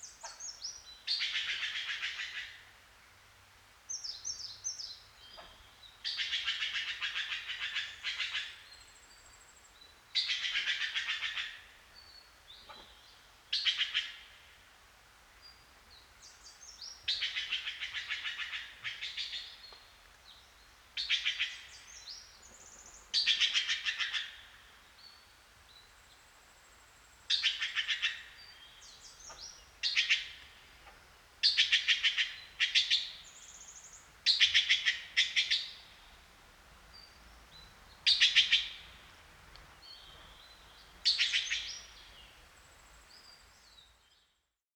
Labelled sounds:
Yellow-billed Blue Magpie (Urocissa flavirostris)
- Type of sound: call